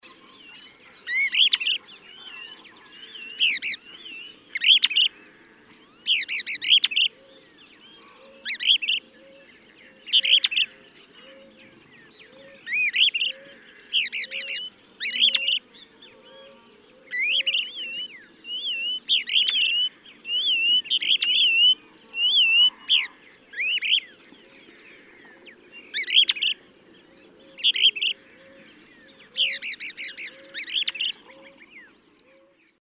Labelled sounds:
Large Elaenia (Elaenia spectabilis)
- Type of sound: dawn song
- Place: Passo do Lontra, Pantanal de Miranda, MS, Brazil
- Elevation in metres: 90
- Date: 2000-01-14 06:44
- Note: Scattered trees and bushes in pastureland. Single bird in a small tree